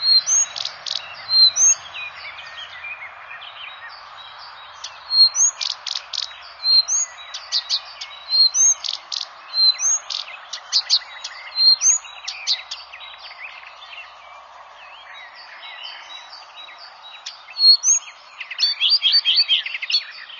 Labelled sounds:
Blyth's Reed Warbler (Acrocephalus dumetorum)